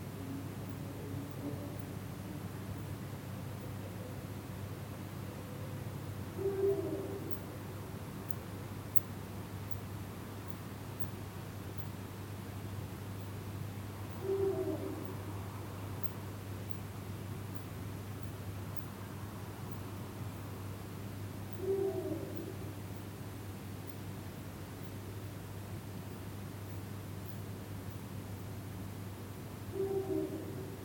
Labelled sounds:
Eurasian Eagle-Owl (Bubo bubo)